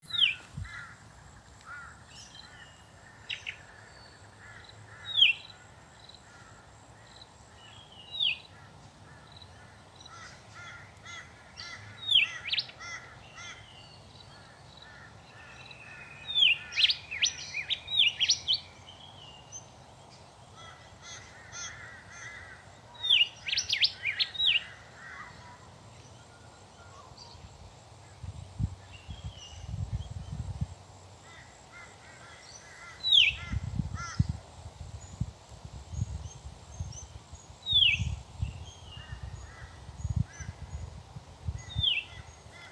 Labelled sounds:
Rufous Whistler (Pachycephala rufiventris)
- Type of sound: call, song
- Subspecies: rufiventris
- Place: Aspley, Brisbane City, Queensland, Australia
- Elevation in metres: 30
- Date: 2021-04-04 13:36
- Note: female bird song